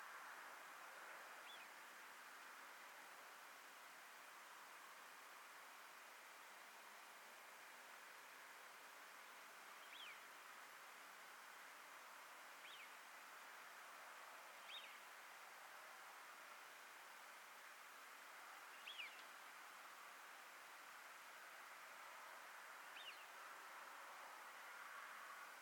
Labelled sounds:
Eurasian Wigeon (Mareca penelope)
- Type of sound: nocturnal flight call
- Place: Coulaines, Sarthe, Pays de la Loire, France
- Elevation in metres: 50
- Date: 2023-11-17 04:00